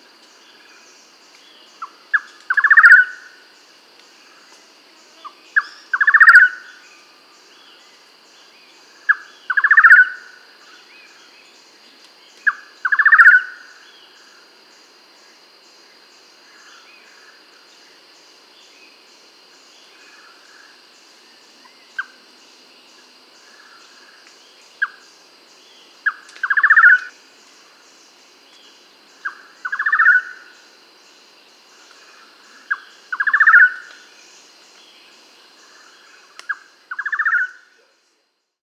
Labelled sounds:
Golden-naped Barbet (Psilopogon pulcherrimus)
- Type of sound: song